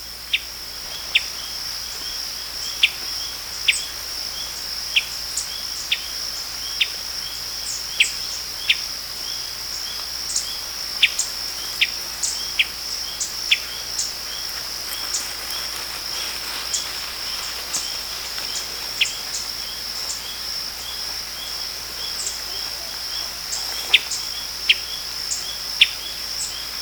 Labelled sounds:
Tooth-billed Tanager (Piranga lutea)
- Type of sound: call
- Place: Cañón del río Barbas, Filandia, Quindío, Colombia
- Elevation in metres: 1800
- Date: 2007-12-18 07:45
- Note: Habitat: Secondary humid forest. Weather: Some rains last night Code: OHM018A_0205 Piranga lutea Equipment: Marantz PMD 222 with Sennheiser ME 66, TDK 60 SA-II